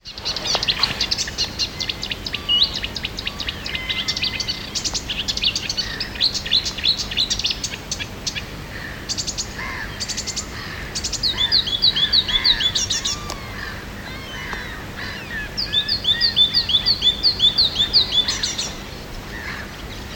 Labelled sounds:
Marsh Warbler (Acrocephalus palustris)
- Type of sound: song
- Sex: male
- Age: adult
- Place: Vikarbodarna, Sundsvall, Västernorrlands län, Sweden
- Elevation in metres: 0
- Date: 2021-06-13 22:45